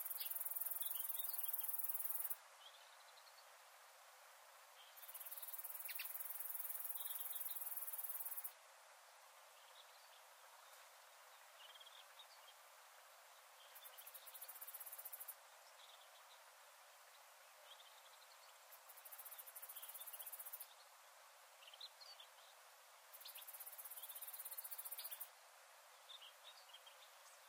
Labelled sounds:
Rufous-tailed Scrub Robin (Cercotrichas galactotes)